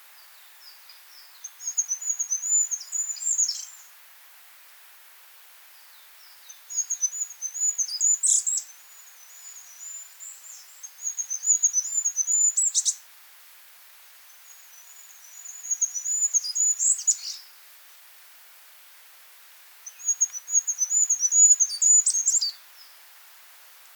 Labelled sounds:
Goldcrest (Regulus regulus)
- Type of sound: song